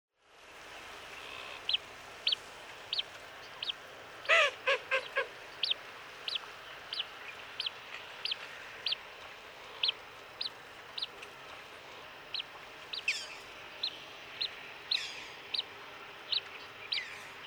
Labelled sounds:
Blue-winged Teal (Spatula discors)
- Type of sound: call, flight call
- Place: Viera Wetlands, Florida, United States
- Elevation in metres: 10
- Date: 2013-12-30 08:46